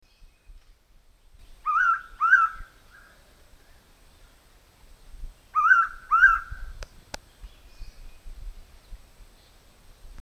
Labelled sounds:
Mangrove Pitta (Pitta megarhyncha)
- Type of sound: call
- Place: RajendraNarayanpur, Kendrapara, Odisha, India
- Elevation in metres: 10
- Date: 2016-03-14 09:30
- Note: Single Bird seen on ground, during feeding. In the inter tidal zone of mangrove